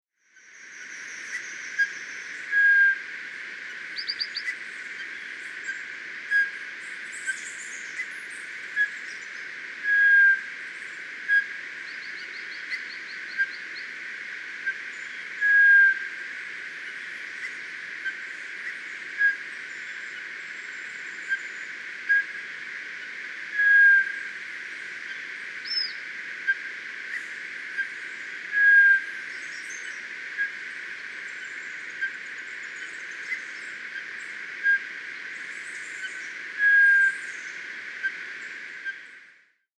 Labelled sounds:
Golden-browed Chlorophonia (Chlorophonia callophrys)
- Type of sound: song
- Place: Tapantí NP, Cartago, Costa Rica
- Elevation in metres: 1250
- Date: 2010-03-16 07:50
- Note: (Background: Tufted Flycatcher)